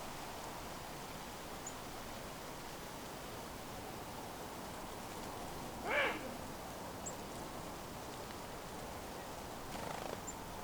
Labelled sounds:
Eurasian Eagle-Owl (Bubo bubo)